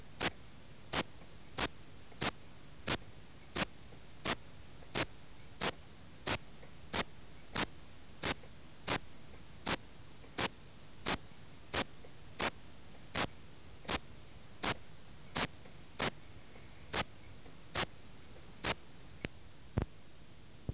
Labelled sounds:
Eupholidoptera tucherti
- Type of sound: calling song
- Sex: male
- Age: adult
- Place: Mugla, unterhalb Bayir(koy) (ca. 17 km sw Marmaris) (28° 8' E, 36° 43' N), coll. K.-G. Heller, location: loc_HEL00009, Turkey
- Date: 2000-07-01
- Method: studio recording
- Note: original filename: EUTU0004.wav